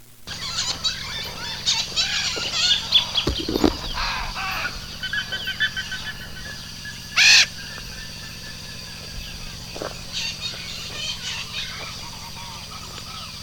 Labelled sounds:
White-eyed Parakeet (Psittacara leucophthalmus)
- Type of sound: call
- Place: Pousada o Pantaneiro, Transpantaneira Hwy., Mato Grosso, Brazil
- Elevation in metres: 110
- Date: 1993-11-18